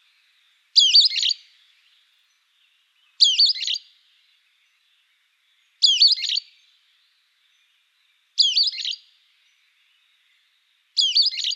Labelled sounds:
Sulphur-bellied Flycatcher (Myiodynastes luteiventris)
- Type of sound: dawn song